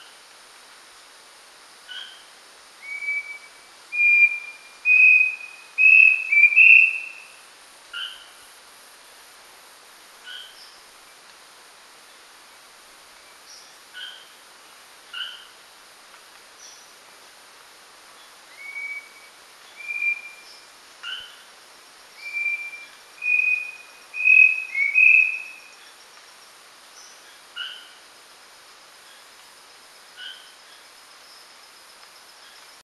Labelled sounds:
Brush Cuckoo (Cacomantis variolosus)
- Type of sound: song